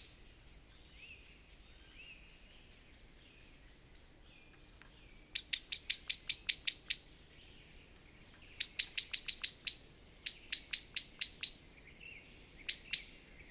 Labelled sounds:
Common Blackbird (Turdus merula)
- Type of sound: evening alarm